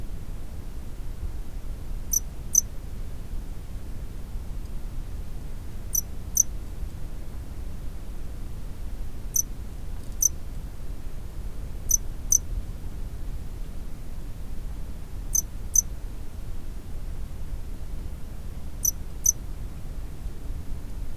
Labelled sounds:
Ectatoderus argentatus
- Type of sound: calling song
- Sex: male
- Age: adult
- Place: Nakhon Ratchasima, Khao Yai, Nam Tok Pakluai Mai (Orchid waterfall), Thailand
- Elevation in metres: 650
- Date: 1995-05-05 04:00
- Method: studio recording
- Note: Filename: 2522_2mo.wav; light: dark; tape no.: D31; filter: cut below 500 Hz